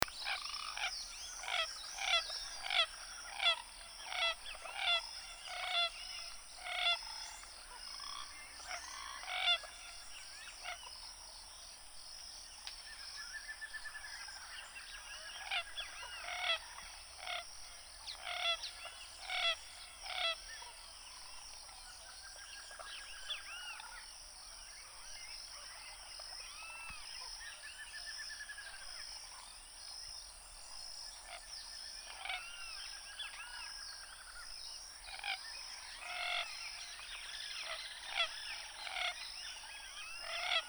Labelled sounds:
Common Gallinule (Gallinula galeata)
- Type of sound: call
- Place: Reserva Ecológica de Guapi Açu (REGUA), RJ, Brazil
- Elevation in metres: 30
- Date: 2017-09-23 10:01